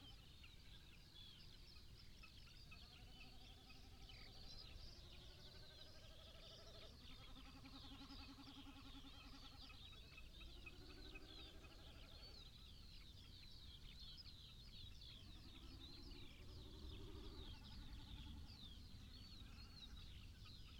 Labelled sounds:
Common Snipe (Gallinago gallinago)